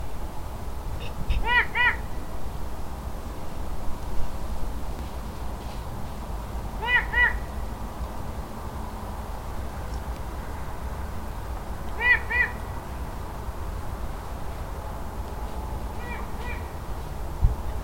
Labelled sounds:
Eurasian Eagle-Owl (Bubo bubo)
- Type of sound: alarm call
- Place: Lipník nad Bečvou, Přerov, Olomoucký kraj, Czech Republic
- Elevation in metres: 340
- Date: 2019-10-29 18:00